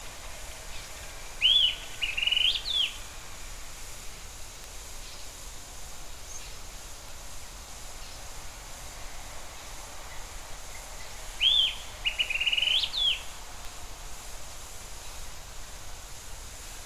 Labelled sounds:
Pileated Flycatcher (Xenotriccus mexicanus)
- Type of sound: song
- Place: Yagul, Oaxaca, Mexico
- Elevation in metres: 1500
- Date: 2001-03-21 08:00
- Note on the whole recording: ID certainty 100%. (Archiv. tape 125 side B track 33 seq. A)